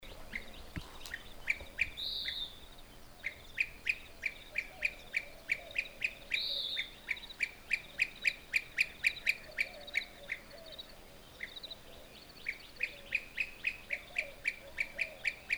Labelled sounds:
Brown-crested Flycatcher (Myiarchus tyrannulus)
- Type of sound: call
- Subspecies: magister
- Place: Portal, Arizona, United States
- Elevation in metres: 1400
- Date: 2012-06-09 05:29
- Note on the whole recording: rapid chip series